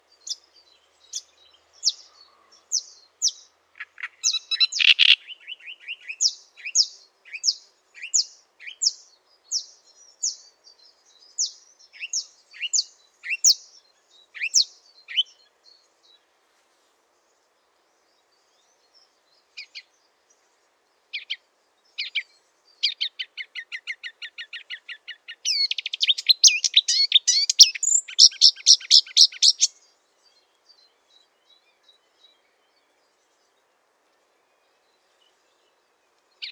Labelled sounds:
Marsh Warbler (Acrocephalus palustris)
- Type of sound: song
- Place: Fontainebleau, Seine-et-Marne, Île-de-France, France
- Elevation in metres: 130
- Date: 2020-05-18 06:00